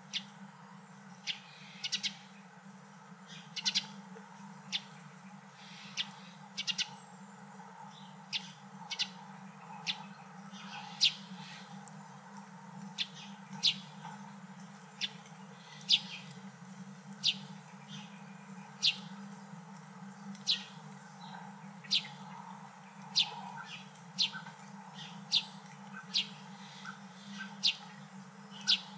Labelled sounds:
Eurasian Tree Sparrow (Passer montanus)